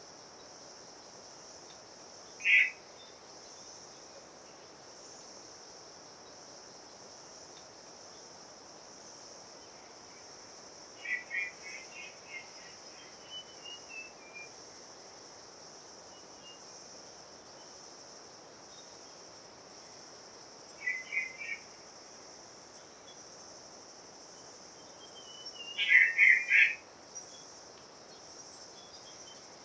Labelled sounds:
Grey Treepie (Dendrocitta formosae)
- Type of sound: call, song
- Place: Khonoma, Nagaland, India
- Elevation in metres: 2600
- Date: 2019-10-30 08:02